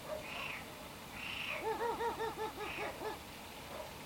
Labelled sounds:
Eurasian Eagle-Owl (Bubo bubo)
- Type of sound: alarm call
- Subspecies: hispanus
- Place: CasasNovas, Mouriscas, Abrantes, Santarém District, Portugal
- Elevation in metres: 100
- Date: 2013-06-27 02:30
- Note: Habitat: smal village, vineyards and traditional olive groves. Stream with shrub vegetation. Calling at intervals of 5 sec's